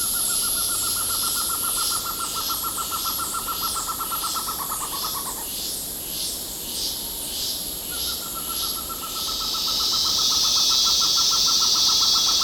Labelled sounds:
White-tailed Trogon (Trogon chionurus)
- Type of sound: song